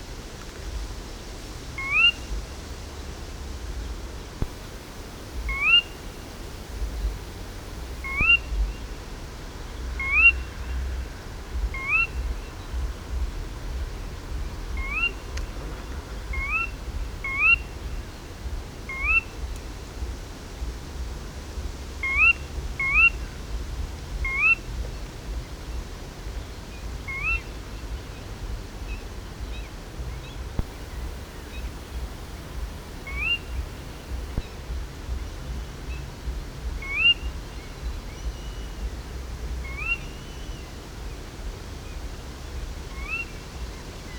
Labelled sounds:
Sora (Porzana carolina)
- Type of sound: song